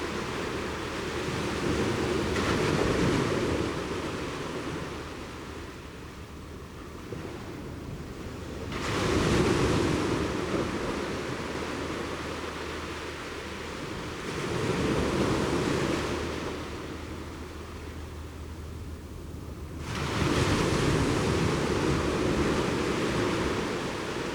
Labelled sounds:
Northern Fulmar (Fulmarus glacialis)
- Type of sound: call